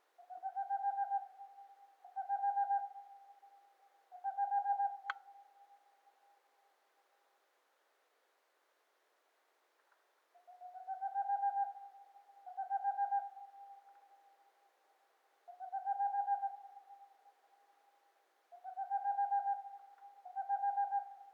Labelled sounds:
Boreal Owl (Aegolius funereus)
- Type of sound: song